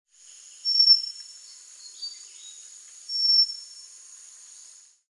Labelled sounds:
White-crowned Forktail (Enicurus leschenaulti)
- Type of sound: call
- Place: Kawag Danum, Sabah, Borneo, Malaysia
- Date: 2017-02-18 07:30